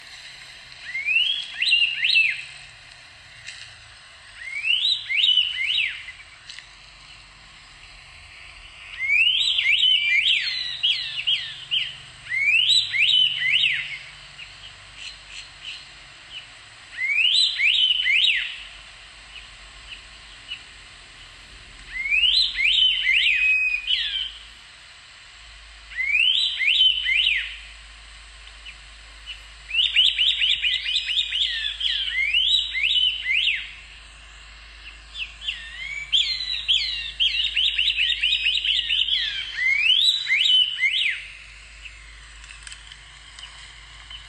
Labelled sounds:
Vietnamese Cutia (Cutia legalleni)
- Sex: female, male
- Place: Dalat, Vietnam
- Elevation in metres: 1600
- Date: 2020-07-10 09:30